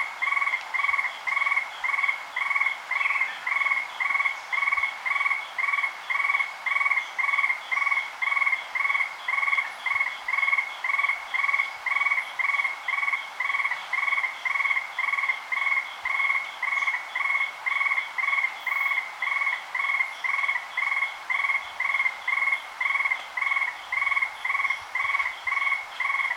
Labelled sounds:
Tatama Tapaculo (Scytalopus alvarezlopezi)
- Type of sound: song